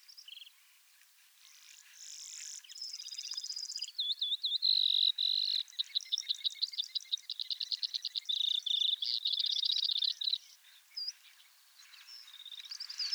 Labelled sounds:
Brewer's Sparrow (Spizella breweri)
- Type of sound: song